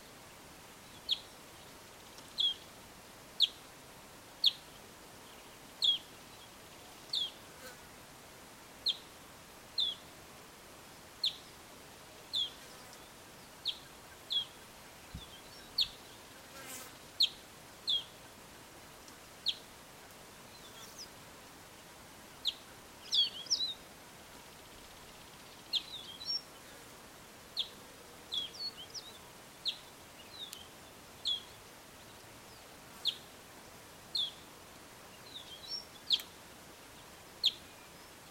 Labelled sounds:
Amethyst Sunbird (Chalcomitra amethystina)
- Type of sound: call